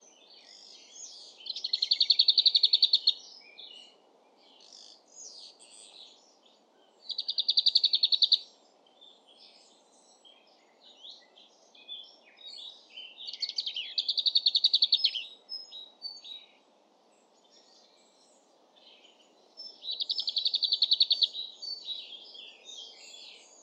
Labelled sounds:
Lesser Whitethroat (Curruca curruca)
- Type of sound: song
- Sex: male
- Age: adult
- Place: Tymákov, Plzeň-město, Plzeňský kraj, Czech Republic
- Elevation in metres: 440
- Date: 2021-05-25 10:00